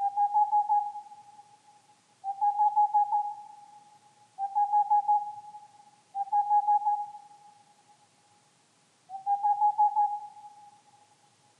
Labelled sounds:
Boreal Owl (Aegolius funereus)
- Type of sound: song